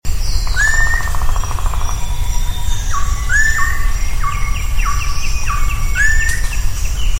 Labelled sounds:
Rufous-collared Kingfisher (Actenoides concretus)
- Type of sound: song
- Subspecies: borneanus
- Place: Sungai Wain Protection Forest, East Kalimantan, Borneo, Indonesia
- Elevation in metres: 50
- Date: 2005-04-22